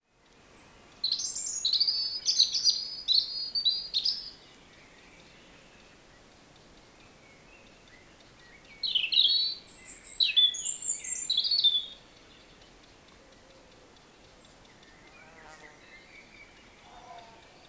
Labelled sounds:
European Robin (Erithacus rubecula)
- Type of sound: song
- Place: Salazac, Gard, Languedoc-Roussillon Midi-Pyrénées, France
- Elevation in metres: 220
- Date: 2016-05-12 20:40